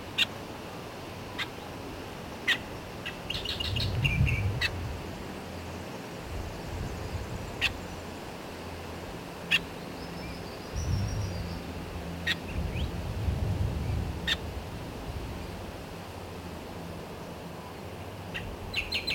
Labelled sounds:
Spotless Crake (Zapornia tabuensis)